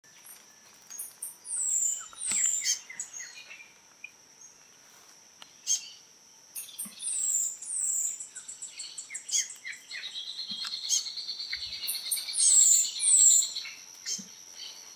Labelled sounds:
Pectoral Sparrow (Arremon taciturnus)
- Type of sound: song
- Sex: male
- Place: Santa Rita do Novo Destino, Goiás, Chácara Jayrson, Brazil
- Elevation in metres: 500
- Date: 2017-12-27 08:19